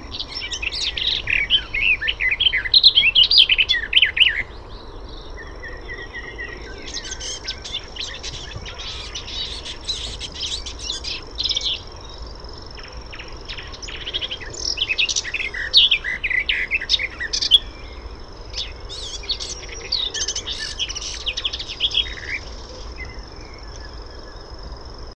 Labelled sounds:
Garden Warbler (Sylvia borin)
- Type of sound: song